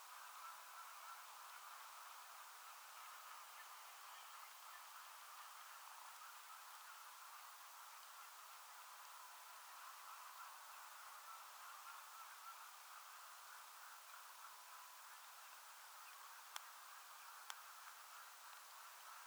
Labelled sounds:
Mute Swan (Cygnus olor)
- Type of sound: nocturnal flight call